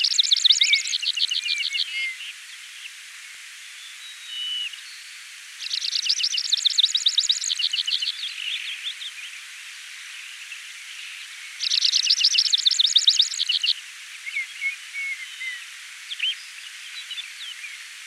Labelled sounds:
Ochre-breasted Pipit (Anthus nattereri)
- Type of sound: song